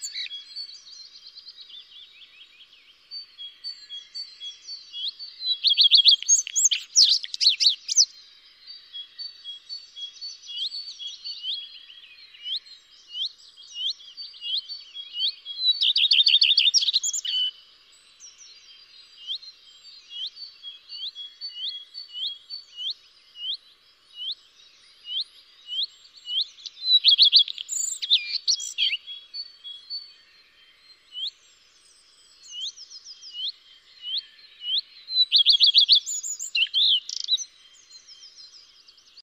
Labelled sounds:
Common Redstart (Phoenicurus phoenicurus)
- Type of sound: song